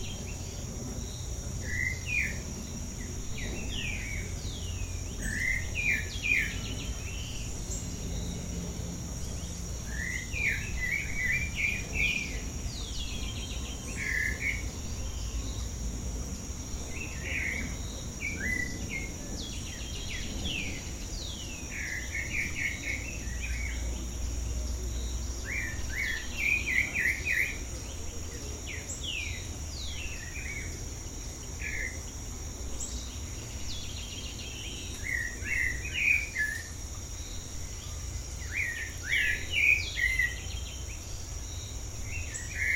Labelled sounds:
Pale-breasted Thrush (Turdus leucomelas)
- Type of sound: song